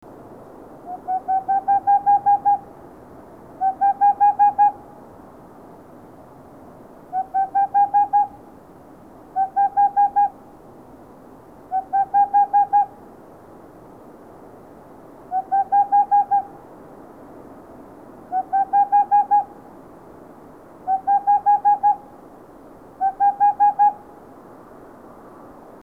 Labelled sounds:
Boreal Owl (Aegolius funereus)
- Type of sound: song
- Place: La Vanoise National Park (near Sollières-Sardières), Savoie, Rhone-Alpes, France
- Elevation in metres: 1600
- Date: 1997-05-06 22:30